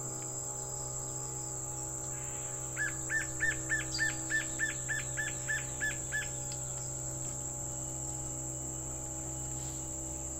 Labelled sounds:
Black-crested Antshrike (Sakesphorus canadensis)
- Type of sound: song